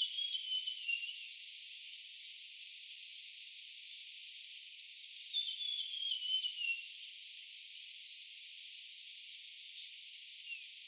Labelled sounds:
Redwing (Turdus iliacus)
- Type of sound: song